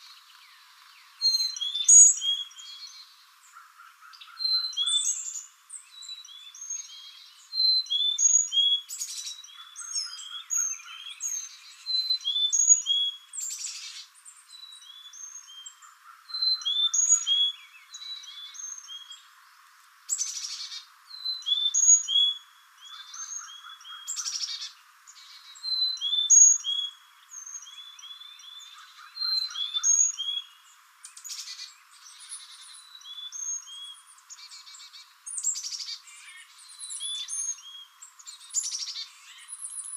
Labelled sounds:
Carolina Chickadee (Poecile carolinensis)